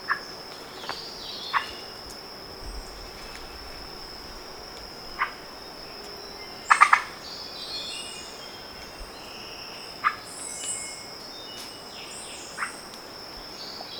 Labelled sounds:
Chestnut-headed Oropendola (Psarocolius wagleri)
- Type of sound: call